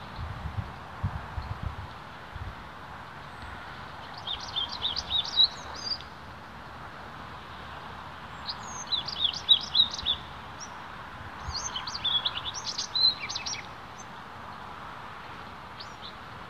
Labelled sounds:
Bewick's Wren (Thryomanes bewickii)
- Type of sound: song